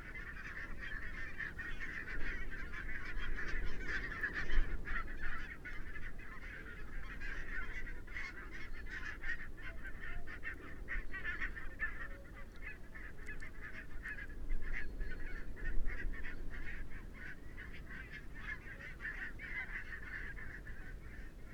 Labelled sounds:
Barnacle Goose (Branta leucopsis)